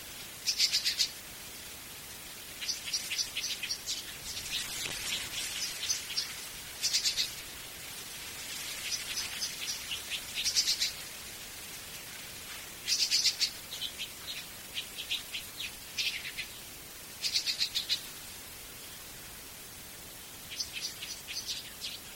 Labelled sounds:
Grey-breasted Spiderhunter (Arachnothera modesta)